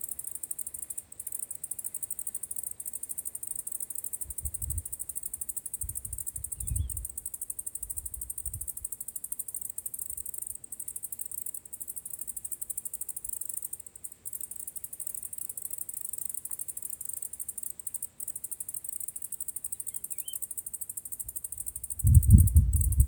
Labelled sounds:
Great Green Bush-cricket (Tettigonia viridissima)
- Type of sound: calling song